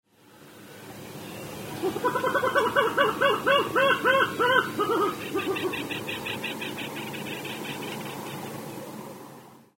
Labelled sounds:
Red-fronted Coot (Fulica rufifrons)
- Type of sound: song?
- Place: Wetland Batuco, Batuco, Región Metropolitana, Chile
- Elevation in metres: 490
- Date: 2007-12-02 07:00